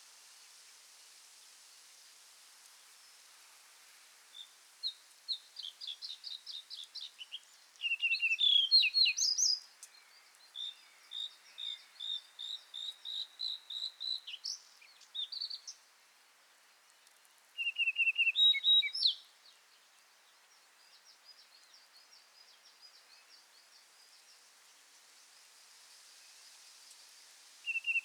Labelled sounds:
Bluethroat (Luscinia svecica)
- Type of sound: song